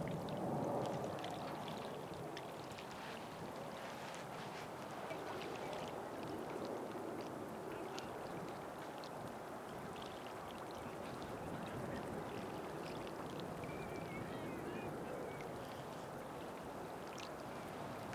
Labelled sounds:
Eurasian Oystercatcher (Haematopus ostralegus)
- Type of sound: call